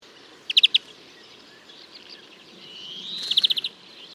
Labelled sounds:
European Greenfinch (Chloris chloris)
- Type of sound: call
- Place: Bialowieza, Poland
- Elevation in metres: 170
- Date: 2012-05-18 00:00